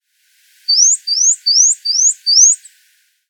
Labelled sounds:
Cape Penduline Tit (Anthoscopus minutus)
- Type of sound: call
- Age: adult
- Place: City of Matlosana (near Klerksdorp), Southern DC, North West, South Africa
- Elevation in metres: 1400
- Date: 2021-04-06 15:00
- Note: Calling from well developed thornveld